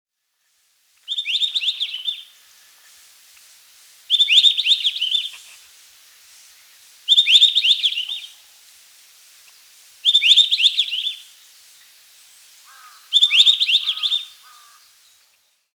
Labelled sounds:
White-browed Bush Robin (Tarsiger indicus)
- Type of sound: song
- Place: Ura-Sheltang La, Bhutan
- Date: 2002-04-13